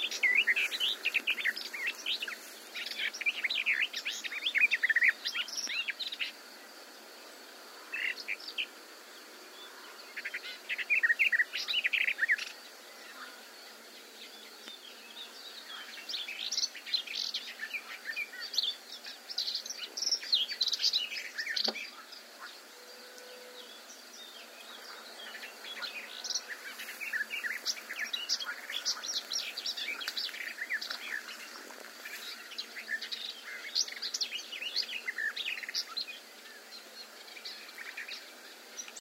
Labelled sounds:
Garden Warbler (Sylvia borin)
- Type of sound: song